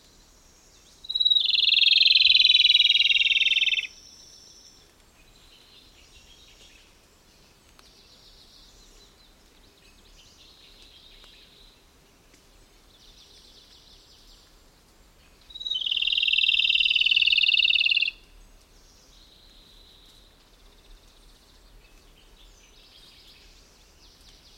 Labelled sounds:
Rufous-tailed Robin (Larvivora sibilans)
- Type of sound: song